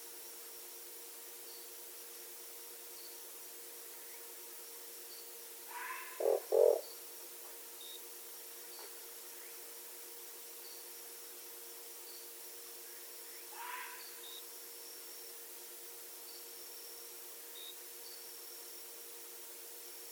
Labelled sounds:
Chaco Owl (Strix chacoensis)
- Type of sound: song